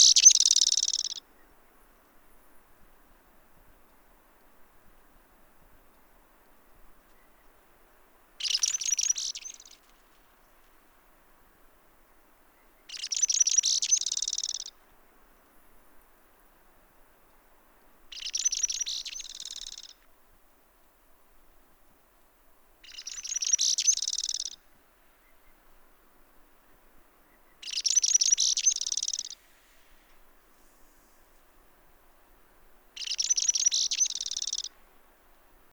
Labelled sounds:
Black-throated Flowerpiercer (Diglossa brunneiventris)
- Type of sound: song